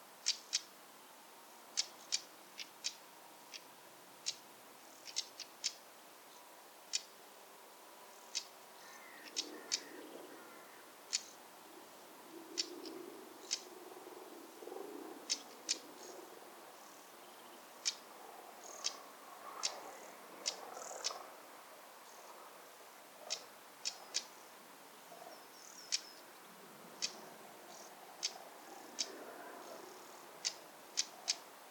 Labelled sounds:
European Stonechat (Saxicola rubicola)
- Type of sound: alarm call
- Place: De Zoom - Kalmthoutse Heide (near Kalmthout), Antwerpen, Vlaanderen, Belgium
- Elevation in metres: 30
- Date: 2019-08-03 00:00